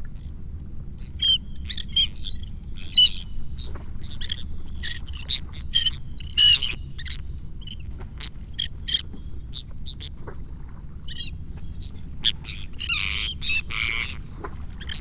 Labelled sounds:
Cabot's Tern (Thalasseus acuflavidus)
- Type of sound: flight call